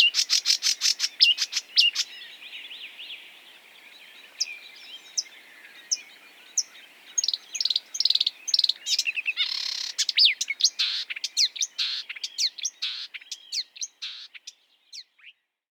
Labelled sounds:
Marsh Warbler (Acrocephalus palustris)
- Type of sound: song